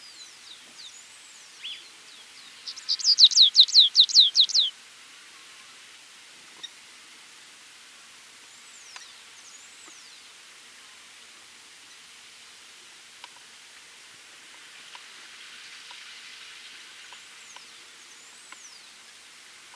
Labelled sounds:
Stripe-tailed Yellow Finch (Sicalis citrina)
- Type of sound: song